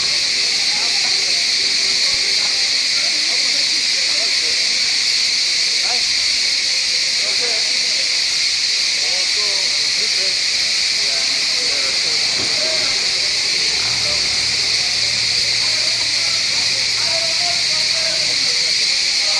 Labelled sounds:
Amur Falcon (Falco amurensis)
- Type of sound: flight call